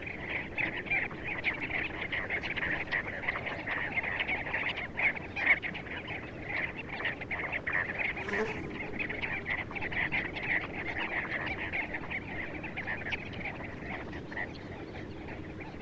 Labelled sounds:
Chestnut-bellied Sandgrouse (Pterocles exustus)
- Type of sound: flight call
- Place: Sohar Sun Farm, Oman
- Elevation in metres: 4
- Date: 2009-12-27 10:22
- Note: A group of birds flying by